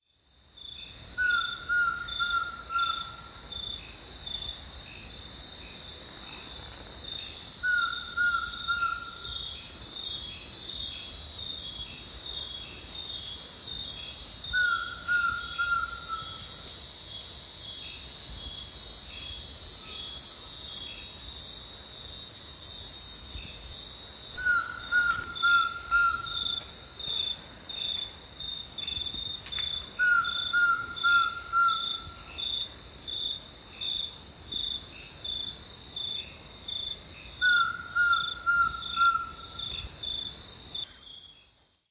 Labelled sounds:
East Brazilian Pygmy Owl (Glaucidium minutissimum)
- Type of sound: song
- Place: Estação Veracruz, Porto Seguro, BA, Brazil
- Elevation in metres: 70
- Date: 2017-08-15 16:30
- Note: All timing original, uncut. Clicks and noises off the song notes overwritten with adjacent samples. Noise reduction 6 dB. Low pass filter cutting 12 dB above 3200 Hz. Normalized